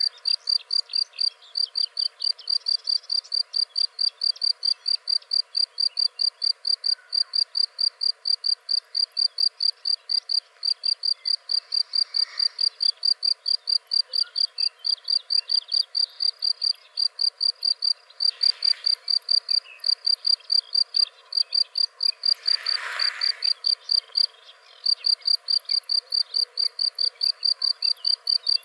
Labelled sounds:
Field Cricket (Gryllus campestris)
- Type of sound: song